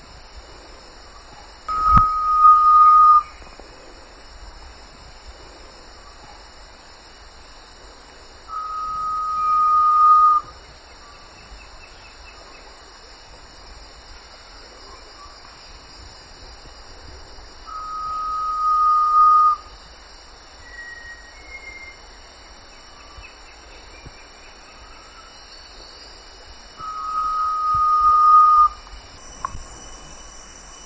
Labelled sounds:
Blue-banded Pitta (Erythropitta arquata)
- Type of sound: song
- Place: Borneo Rainforest Lodge, Danum Valley, Sabah, Borneo, Malaysia
- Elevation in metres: 170
- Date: 2015-04-18 08:30